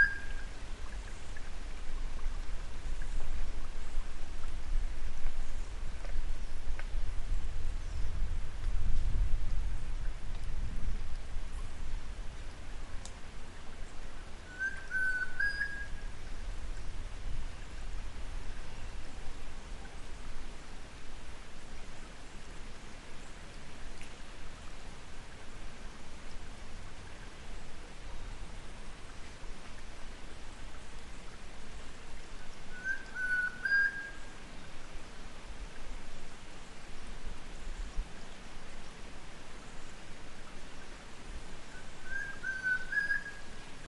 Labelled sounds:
Chestnut-crowned Antpitta (Grallaria ruficapilla)
- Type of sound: song